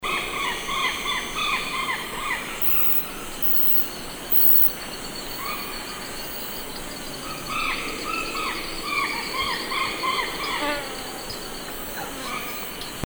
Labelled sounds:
Golden Parakeet (Guaruba guarouba)
- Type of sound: canto em voo
- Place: Acampamento do IFT - M1, Paragominas-PA, Pará, Brazil
- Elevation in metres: 159
- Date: 2017-04-09 17:45
- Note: habitat:Amazônia - Centro Belém; recorder:Sony PCM-M10; microphone:Sennheiser ME-066; volume setting:6.; weather:Nublado